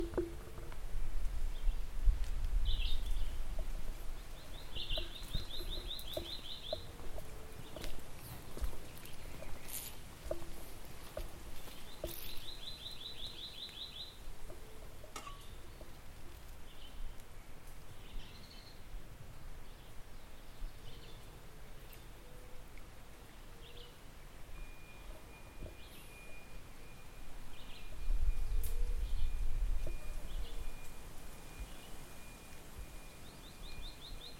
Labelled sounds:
Scrub Greenlet (Hylophilus flavipes)
- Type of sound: song
- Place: Distracción, La Guajira, Colombia
- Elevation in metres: 500
- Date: 2016-06-30 14:30
- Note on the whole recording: several individuals were heard, only one recorded on dry forest understory near a small creek between Chorreras and Dos caminos. Recording distance was aprox 15 meters